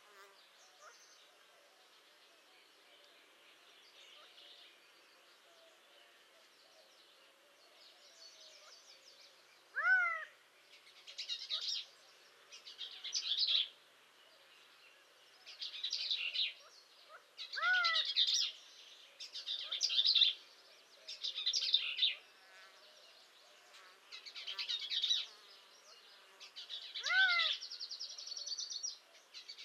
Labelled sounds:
Bell's Vireo (Vireo bellii)
- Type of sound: song